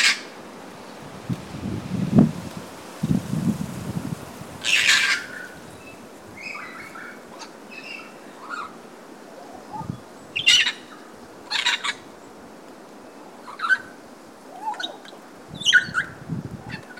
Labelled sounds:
New Zealand Kaka (Nestor meridionalis)